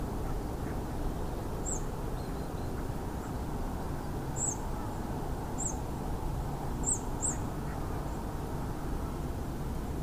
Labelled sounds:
Hawfinch (Coccothraustes coccothraustes)
- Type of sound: call
- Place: Hobro, Mariagerfjord Municipality, North Denmark Region, Denmark
- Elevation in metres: 20
- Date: 2022-08-10 06:25